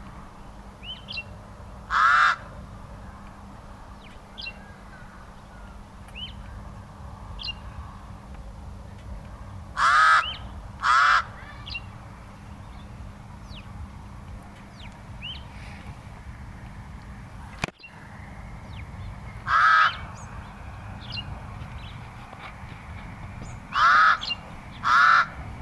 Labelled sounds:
Pied Crow (Corvus albus)
- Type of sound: call